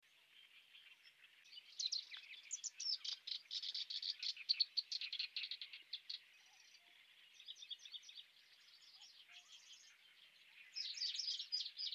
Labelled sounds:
Black-browed Reed Warbler (Acrocephalus bistrigiceps)
- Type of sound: song
- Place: Chong Ming Dong Tan NR, China
- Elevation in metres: 0
- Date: 2019-05-21 5:55